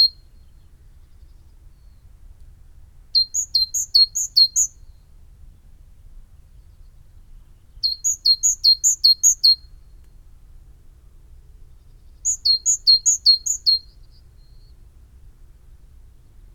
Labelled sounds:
Great Tit (Parus major)
- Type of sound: song